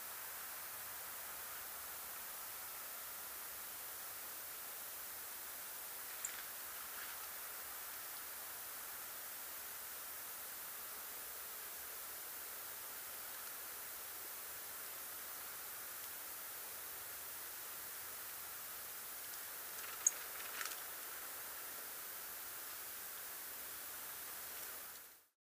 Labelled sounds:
Dark-eyed Junco (Junco hyemalis)
- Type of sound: call